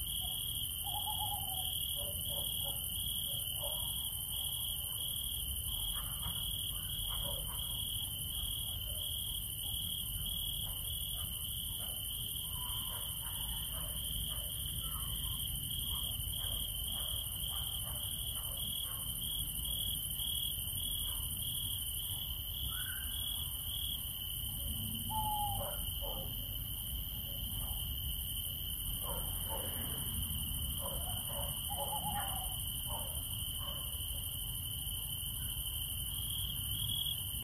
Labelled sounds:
Tawny Owl (Strix aluco)
- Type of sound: song